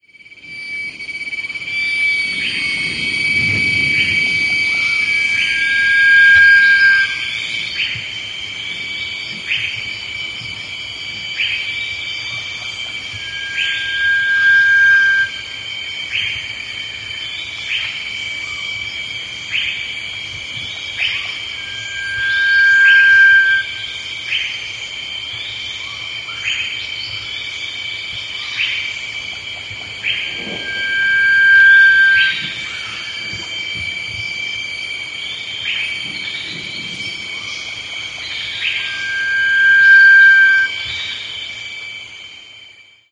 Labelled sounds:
Rail-babbler (Eupetes macrocerus)
- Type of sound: song
- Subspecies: macrocerus
- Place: Panti Bird Sanctuary, Johor, Malaysia
- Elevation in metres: 30
- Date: 2019-06-29 14:00